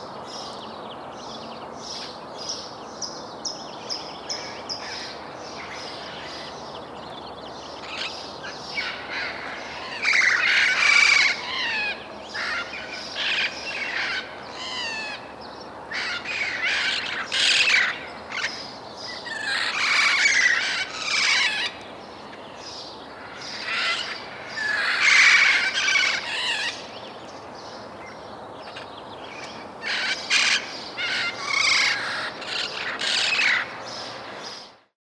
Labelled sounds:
Red-crowned Amazon (Amazona viridigenalis)
- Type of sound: call